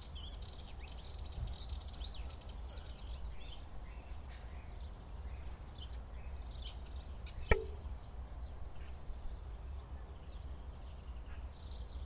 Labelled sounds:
Sardinian Warbler (Curruca melanocephala)
- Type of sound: song